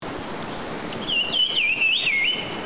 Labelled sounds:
Brown-cheeked Fulvetta (Alcippe poioicephala)
- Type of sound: call
- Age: adult
- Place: Tanai (near Ningdibum), Myitkyina, Kachin, Myanmar
- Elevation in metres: 320
- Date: 2011-08-25 09:30